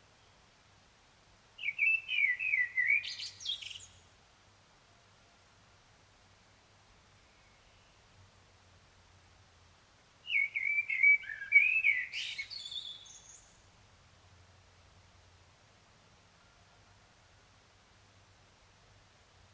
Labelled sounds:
Common Blackbird (Turdus merula)
- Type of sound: song